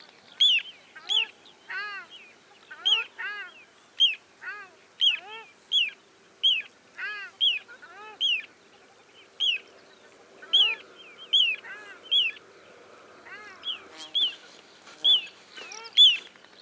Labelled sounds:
Little Ringed Plover (Charadrius dubius)
- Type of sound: alarm call
- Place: Torma Lake, Buryatia, Russian Federation
- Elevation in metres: 550
- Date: 2019-06-24 10:30